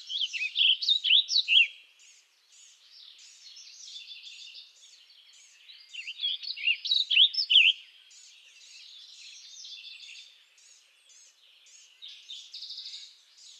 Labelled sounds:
Warbling Vireo (Vireo gilvus)
- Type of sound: song